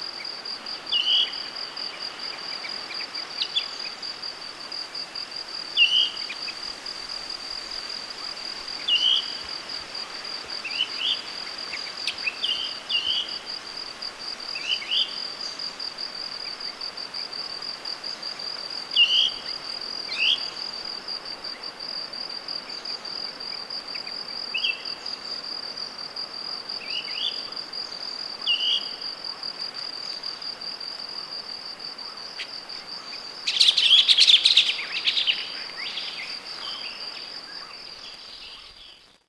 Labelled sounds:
Striated Bulbul (Alcurus striatus)